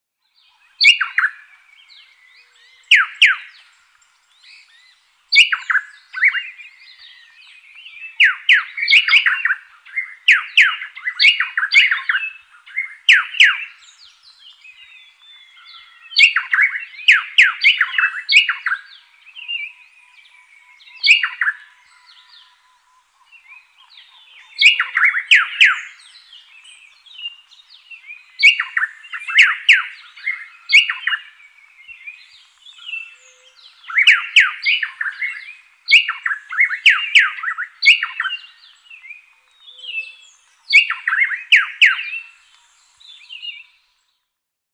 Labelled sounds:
Rosy Thrush-tanager (Rhodinocichla rosea)
- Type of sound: song
- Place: Serrania de San Luis, Falcon, Venezuela
- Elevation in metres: 1000
- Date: 1995-04-30 08:30
- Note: ID certainty 100%. (Archiv. tape 17 side A track 19 seq. A)